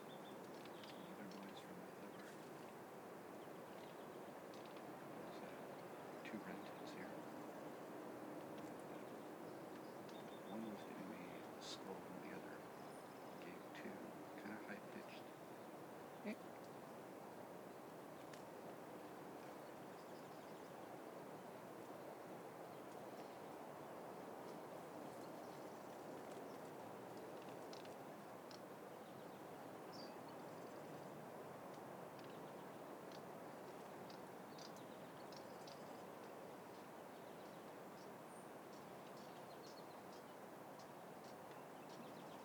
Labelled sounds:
Wrentit (Chamaea fasciata)
- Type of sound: song